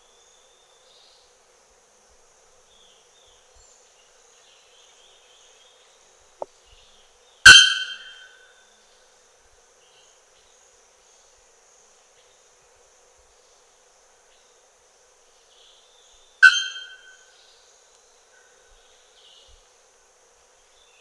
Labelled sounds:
Bare-throated Bellbird (Procnias nudicollis)
- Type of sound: song